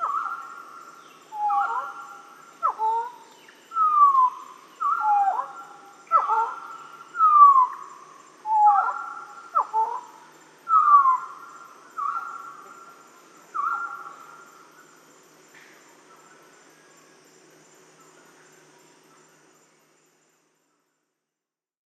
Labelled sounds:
New Guinea Friarbird (Philemon novaeguineae)
- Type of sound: song